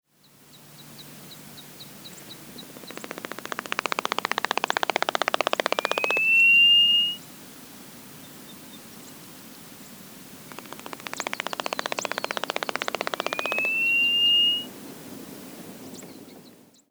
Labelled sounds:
Eastern Clapper Lark (Mirafra fasciolata)
- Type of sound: song
- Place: Vlaklaagte Grasslands, Bronkhorstspruit, Gauteng, South Africa
- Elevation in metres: 1400
- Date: 2016-12-31 06:00
- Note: An amazing display and call from this southern African species. First a burst of audible wing clapping, then a rising whistle